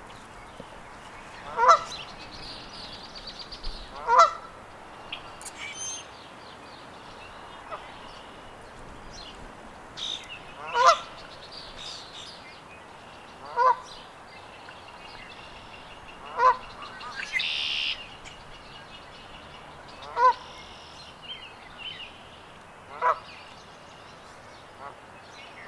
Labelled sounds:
Canada Goose (Branta canadensis)